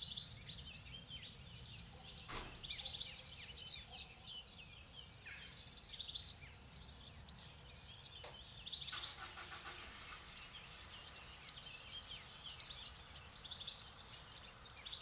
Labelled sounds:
Common Swift (Apus apus)
- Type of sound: flight call